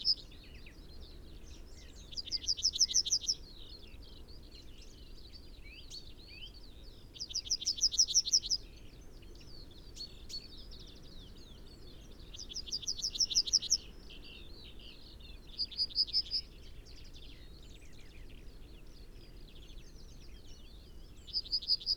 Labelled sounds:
Yellowhammer (Emberiza citrinella)
- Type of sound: song